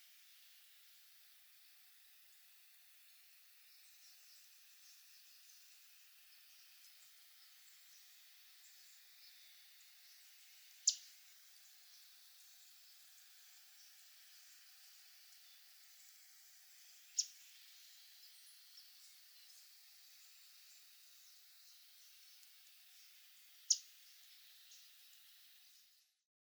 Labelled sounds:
Grace's Warbler (Setophaga graciae)
- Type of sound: call